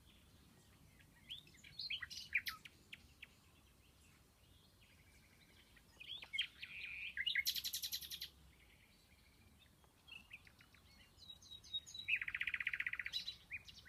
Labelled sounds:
Common Nightingale (Luscinia megarhynchos)
- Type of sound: song